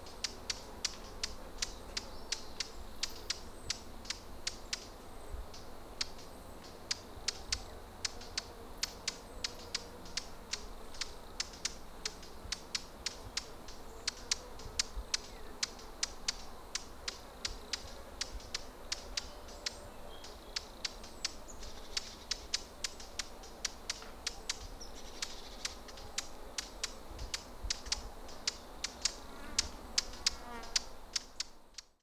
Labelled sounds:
Eurasian Blackcap (Sylvia atricapilla)
- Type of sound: call